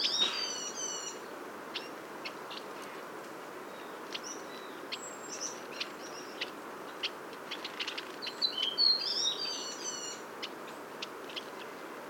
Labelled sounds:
Grey-cheeked Fulvetta (Alcippe morrisonia)
- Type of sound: song